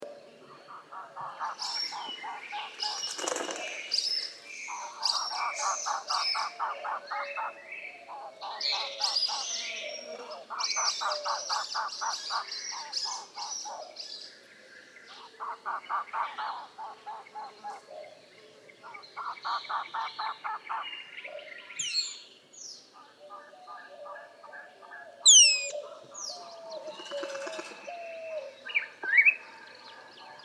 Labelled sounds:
Elegant Trogon (Trogon elegans)
- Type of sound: song
- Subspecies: canescens
- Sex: male
- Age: adult
- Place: Arroyo Uvalama, Álamos, Sonora, Mexico
- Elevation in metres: 400
- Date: 2019-07-27 05:56
- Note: intense song competition between two males